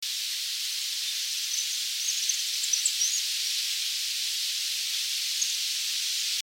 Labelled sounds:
Vaux's Swift (Chaetura vauxi)
- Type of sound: call
- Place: 2310 North Wygant Street, North Portland, Multnomah County, Oregon, United States
- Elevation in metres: 60
- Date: 2019-06-17 18:49